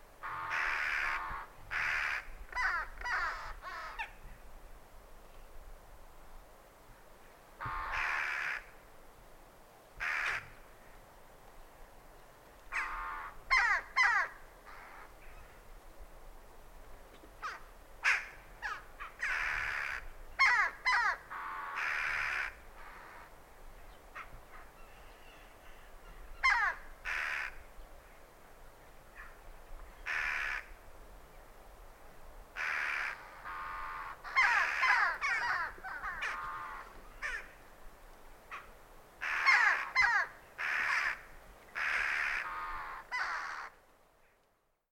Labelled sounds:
Daurian Jackdaw (Coloeus dauuricus)
- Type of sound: call